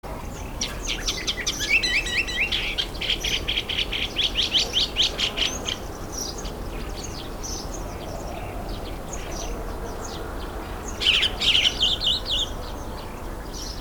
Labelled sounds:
Daurian Starling (Agropsar sturninus)
- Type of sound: call, song
- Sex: male
- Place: Sibirtsevo, Chernigovskiy rayon, Primorskiy kray, Russian Federation
- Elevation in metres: 70
- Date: 2015-05-25 08:30